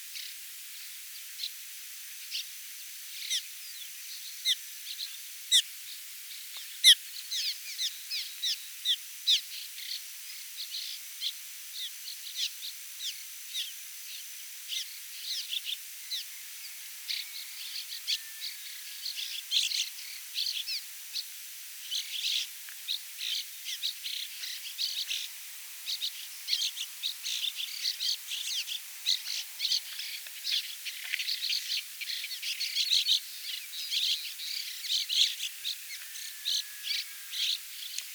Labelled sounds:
American Cliff Swallow (Petrochelidon pyrrhonota)
- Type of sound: call, flight call
- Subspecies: melanogaster
- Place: Topolobampo, Ahome, Sinaloa, Mexico
- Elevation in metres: 40
- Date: 2020-06-03 07:00